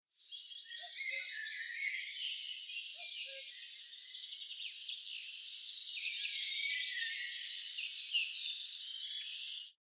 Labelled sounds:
Mistle Thrush (Turdus viscivorus)
- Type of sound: call
- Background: Merel)
- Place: Waharday, Luxembourg, Belgium
- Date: 2007-05-13 08:05